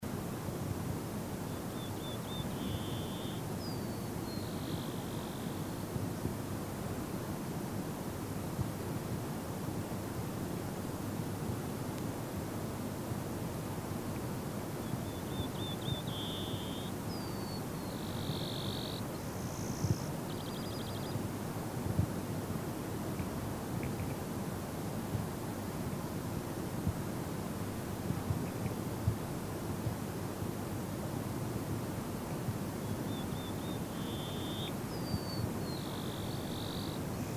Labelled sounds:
Plain-colored Seedeater (Catamenia inornata)
- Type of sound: song
- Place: Peru Ayacucho: W Yaurihuiri lakes, Peru
- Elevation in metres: 4200
- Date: 1987-03-13